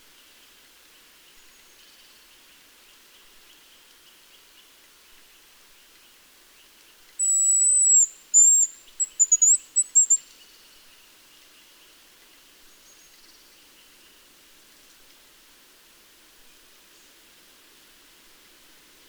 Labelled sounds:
Hazel Grouse (Tetrastes bonasia)
- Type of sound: song